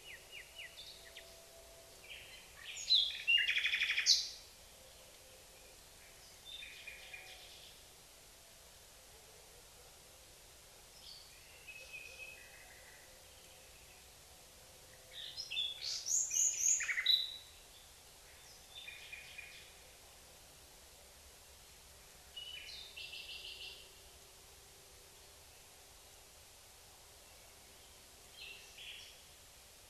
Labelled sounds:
Common Nightingale (Luscinia megarhynchos)
- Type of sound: song